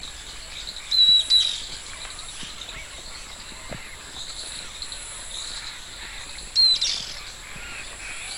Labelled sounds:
Southern Beardless Tyrannulet (Camptostoma obsoletum)
- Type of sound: dawn song?
- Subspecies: pusillum
- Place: San Pablo marsh, Carabobo 0 -, Venezuela
- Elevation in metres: 40
- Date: 1996-11-10 07:00